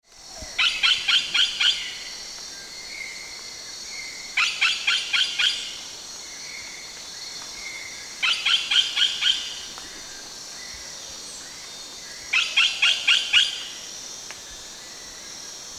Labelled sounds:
Dusky Parrot (Pionus fuscus)
- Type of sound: call
- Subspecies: spinicaudus
- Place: Mana, piste ONF Dégrad Florian, French Guiana
- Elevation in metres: 20
- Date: 2010-09-02